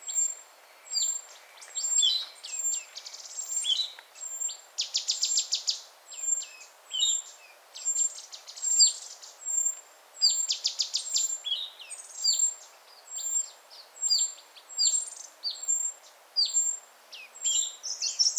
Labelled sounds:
Blue-winged Minla (Actinodura cyanouroptera)
- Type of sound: call